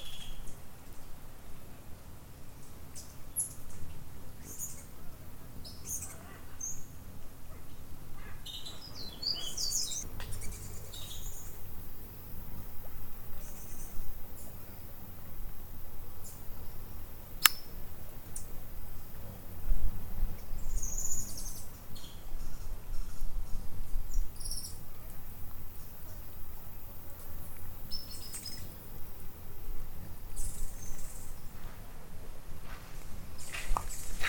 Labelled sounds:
Mangrove Hummingbird (Amazilia boucardi)
- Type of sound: song